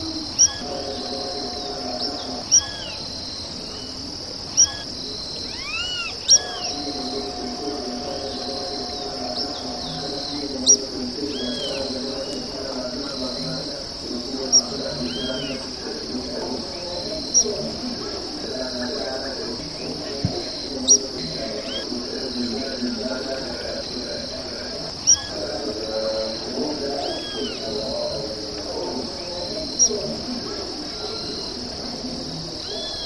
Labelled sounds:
Scarlet Flycatcher (Pyrocephalus rubinus)
- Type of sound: call
- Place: Goiânia, Goiânia, State of Goiás, Brazil
- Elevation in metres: 800
- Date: 2022-07-14 06:00